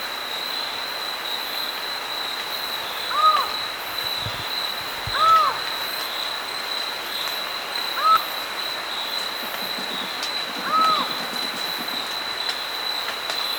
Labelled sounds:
Collared Forest Falcon (Micrastur semitorquatus)
- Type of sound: call